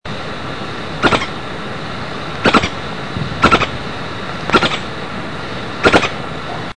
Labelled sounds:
Crimson-crested Woodpecker (Campephilus melanoleucos)
- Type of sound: song
- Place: Pernambuco, Betânia, RPPN Maurício Dantas, Brazil
- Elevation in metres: 499
- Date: 2001-09-21